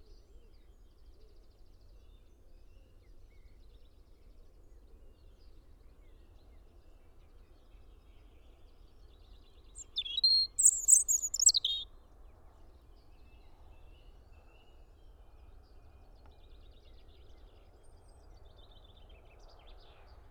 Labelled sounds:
European Robin (Erithacus rubecula)
- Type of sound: song